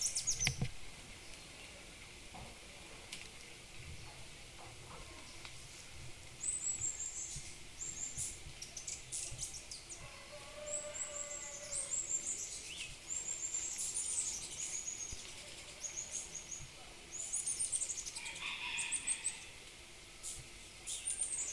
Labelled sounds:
Tyrian Metaltail (Metallura tyrianthina)
- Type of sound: song